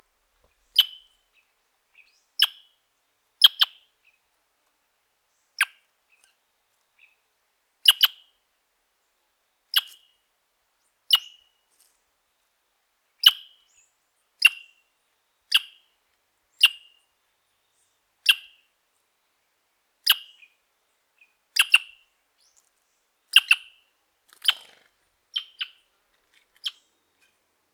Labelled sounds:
Slaty Bristlefront (Merulaxis ater)
- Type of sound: call
- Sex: male
- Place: Santo André, Santo André, São Paulo, Brazil
- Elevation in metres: 950
- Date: 2019-05-04 11:00